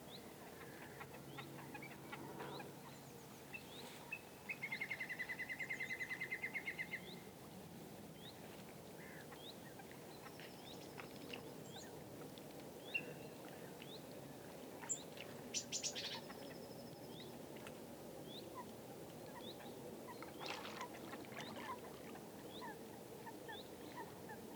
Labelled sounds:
Little Grebe (Tachybaptus ruficollis)
- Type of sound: flight call?, trill
- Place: Rheindelta: Bucht Sandinsel Neuer Rhein, Vorarlberg, Austria
- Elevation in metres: 400
- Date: 2021-03-12 15:40